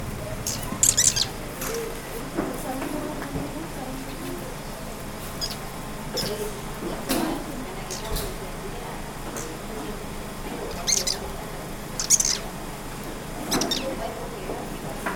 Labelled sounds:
Bornean Swiftlet (Collocalia dodgei)
- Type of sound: call
- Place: Gunung Alab Sabah, Malaysia
- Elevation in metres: 2000
- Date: 2018-05-08 10:00